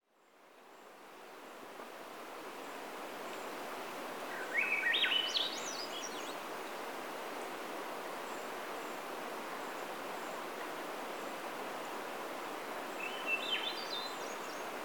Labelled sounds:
Swainson's Thrush (Catharus ustulatus)
- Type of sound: song
- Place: Murphy Brook, Economy, Colchester County, Nova Scotia, Canada
- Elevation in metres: 220
- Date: 2021-07-01 18:44